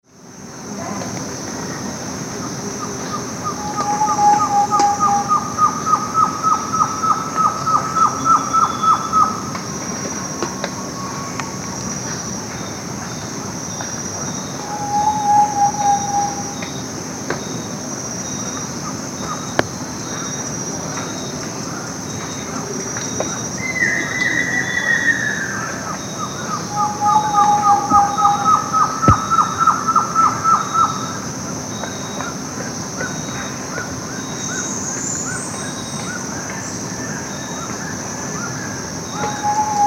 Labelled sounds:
Thrush-like Antpitta (Myrmothera campanisona)
- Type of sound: song
- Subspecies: signata
- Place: Morona-Santiago: e-slope Cord. de Cutucú: Uuntsuants, Ecuador
- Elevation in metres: 800
- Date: 2002-01-30 09:20